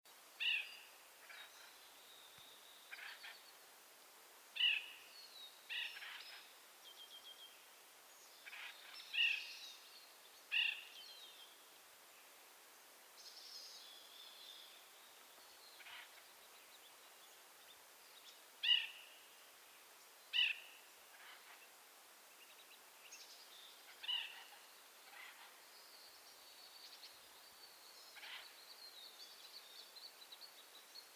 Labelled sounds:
White-breasted Nuthatch (Sitta carolinensis)
- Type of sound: call
- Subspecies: alexandrae
- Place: La Corona Arriba, Sierra San Pedro Martir, Baja California, Mexico
- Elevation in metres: 2500
- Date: 2012-08-18 06:23